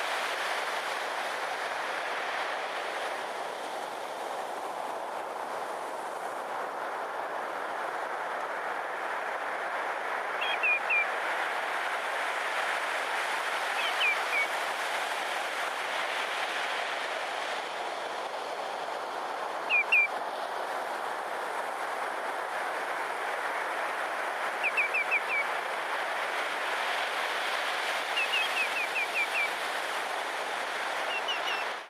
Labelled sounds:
Common Greenshank (Tringa nebularia)